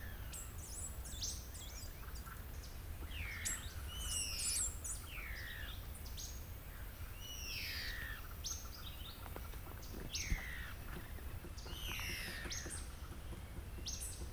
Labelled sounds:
Grey-headed Tanager (Eucometis penicillata)
- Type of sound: call
- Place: Pipeline Road, Soberania National Park, Panama
- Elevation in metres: 70
- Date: 2017-03-09 08:32
- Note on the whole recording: Many little squeaks (e.g., 0:00, 0:04, 0:15, 0:32, 0:38, 0:44, 0:53) and more staccato notes (e.g., 0:18) are sung here by tanagers at an army-ant swarm. This was cut from about 2 minutes of recording